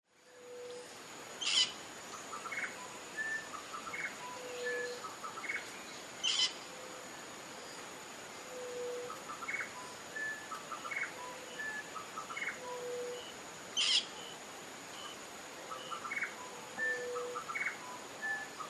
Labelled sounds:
Bronze-winged Parrot (Pionus chalcopterus)
- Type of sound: call, song
- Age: adult
- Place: Hacienda La Clementina, Los Ríos, Ecuador
- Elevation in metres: 20
- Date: 2012-08-08 10:30